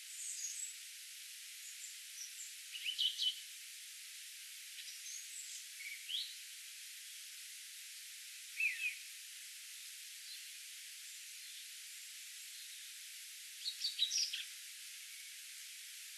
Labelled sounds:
European Robin (Erithacus rubecula)
- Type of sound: song